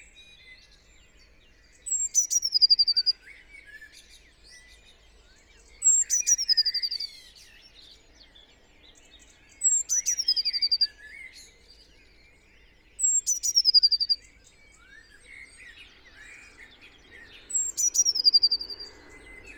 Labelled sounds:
Eurasian Blue Tit (Cyanistes caeruleus)
- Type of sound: song